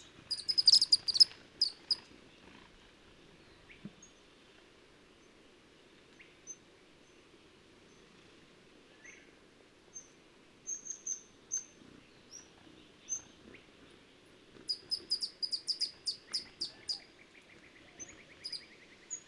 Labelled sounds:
Blue-throated Mountaingem (Lampornis clemenciae)